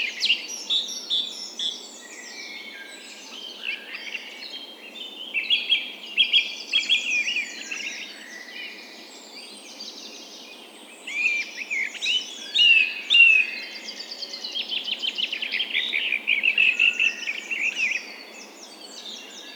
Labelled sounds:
Song Thrush (Turdus philomelos)
- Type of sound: song